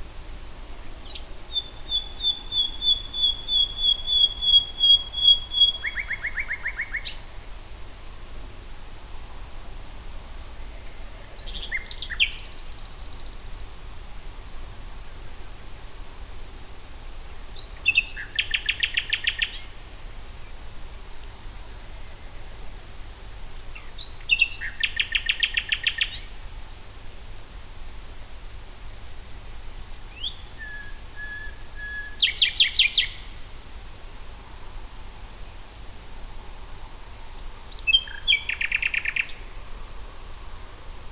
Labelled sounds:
Common Nightingale (Luscinia megarhynchos)
- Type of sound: song